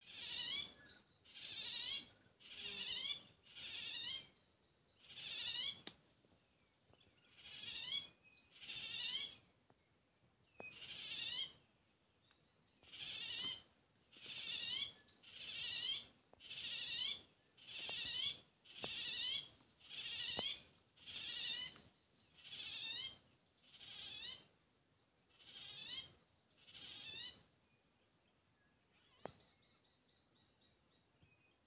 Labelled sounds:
Mountain Greenbul (Arizelocichla nigriceps)
- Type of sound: call
- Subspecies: nigriceps
- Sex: male
- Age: adult
- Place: Mt Hanang Forest Reserve, Manyara Region, Tanzania
- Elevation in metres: 2300
- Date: 2023-05-04 9:14